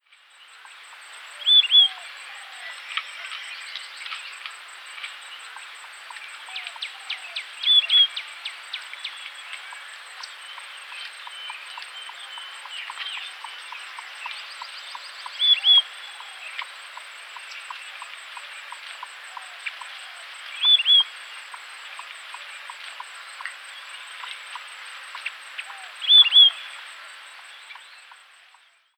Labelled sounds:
Long-tailed Minivet (Pericrocotus ethologus)
- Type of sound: song
- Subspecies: ethologus
- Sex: male
- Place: Nam Kham Nature Reserve, Chiang Saen District, Chiang Rai, Thailand
- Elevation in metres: 360
- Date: 2023-03-04 15:20